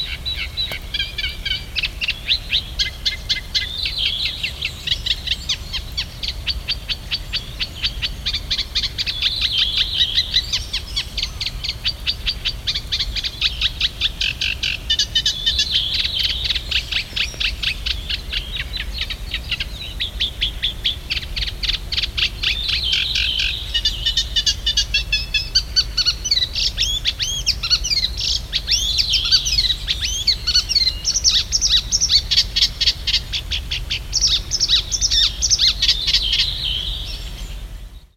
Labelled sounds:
Eurasian Reed Warbler (Acrocephalus scirpaceus)
- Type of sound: song